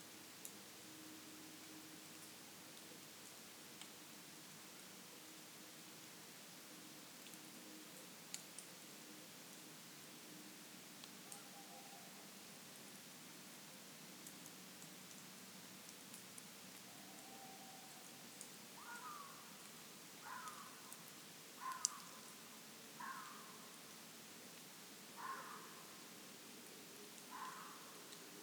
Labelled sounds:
Tawny Owl (Strix aluco)
- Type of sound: song